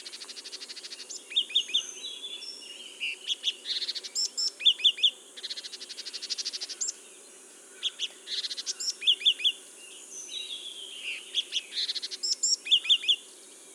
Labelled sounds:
Yellow-cheeked Tit (Machlolophus spilonotus)